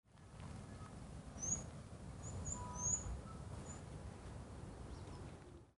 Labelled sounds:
Small Minivet (Pericrocotus cinnamomeus)
- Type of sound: call
- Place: New Delhi, South Delhi, Delhi, India
- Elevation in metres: 240
- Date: 2016-01-23 10:00
- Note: One male bird seen and heard